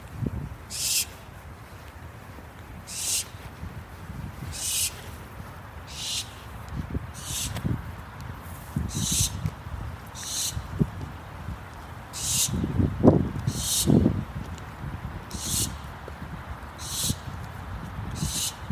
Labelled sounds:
American Barn Owl (Tyto furcata)
- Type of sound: begging call
- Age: juvenile
- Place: Golden Gate Park (Big Rec Field), San Francisco County, California, United States
- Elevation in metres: 70
- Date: 2021-07-01 21:00
- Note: First time hearing a juvenile barn owl screeched continuously from a bird box several feet above us! It was standing at the edge of the box and looking down at us with curiosity - tilting its head from time to time. This audio clip was recorded with a mobile phone on a foggy night. Photos taken during the recording can be found on my iNaturalist observation